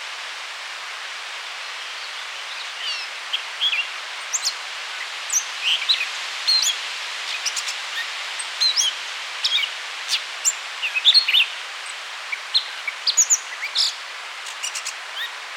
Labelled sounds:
Grey Catbird (Dumetella carolinensis)
- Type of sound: song